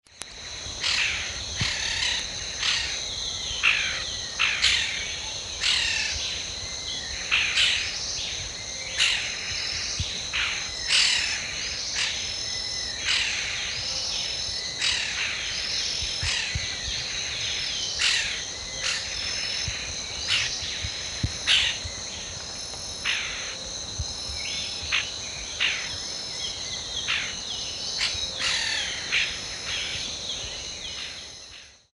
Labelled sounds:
Black-capped Donacobius (Donacobius atricapilla)
- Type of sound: alarm call
- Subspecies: nigrodorsalis
- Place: Pastaza: 2 km W Canelos, Ecuador
- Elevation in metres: 500
- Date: 1996-09-19 07:40